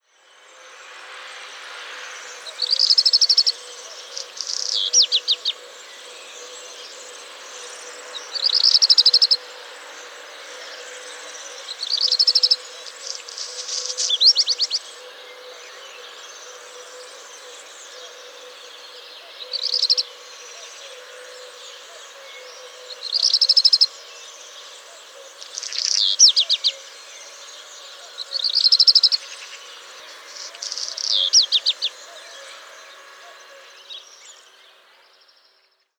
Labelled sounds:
Black Redstart (Phoenicurus ochruros)
- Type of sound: song
- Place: Sant'Ambrogio di Valpolicella, Verona, Veneto, Italy
- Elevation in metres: 150
- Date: 2013-04-14 07:00